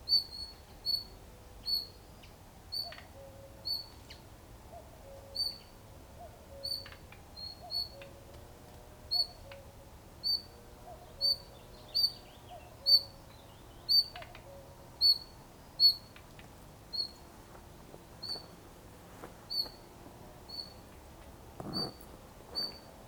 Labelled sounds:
Thrush Nightingale (Luscinia luscinia)
- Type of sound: alarm call